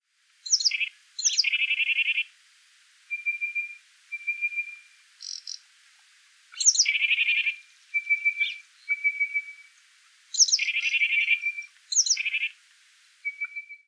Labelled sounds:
Ashy Tit (Melaniparus cinerascens)
- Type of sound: call
- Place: Klerksdorp, Southern DC, North West, South Africa
- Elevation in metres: 1400
- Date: 2019-06-21 15:00